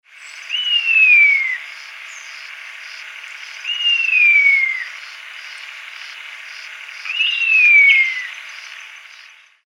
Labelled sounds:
Tufted Antshrike (Mackenziaena severa)
- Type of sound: song
- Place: Ka a guy Rorry, Caaguazu, Paraguay
- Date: 2002-11-26